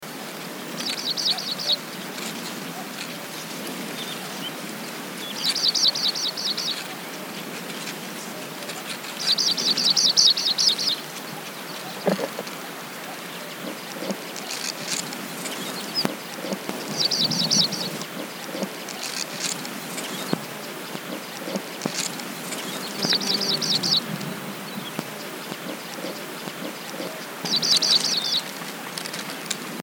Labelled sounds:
Richard's Pipit (Anthus richardi)
- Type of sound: flight call, song
- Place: Honghe National Nature Reserve, Heilongjiang, China
- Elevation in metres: 50
- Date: 2012-07-01 10:00
- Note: Singing from high above a ploughed arable field. Several birds holding territory in this area. Often perching on the top of scattered (planted) 1-2m tall conifers in the area